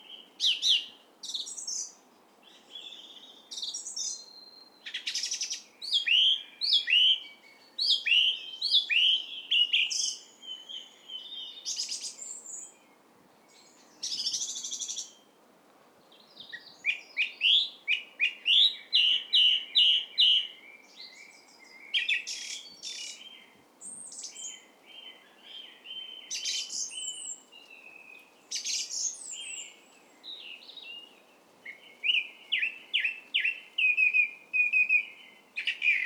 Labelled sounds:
Song Thrush (Turdus philomelos)
- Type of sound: song